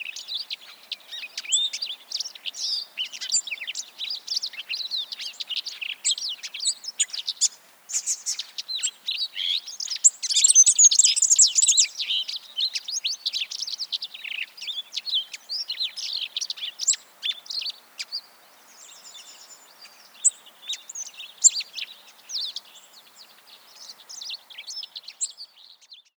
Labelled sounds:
Yellow Canary (Crithagra flaviventris)
- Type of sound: song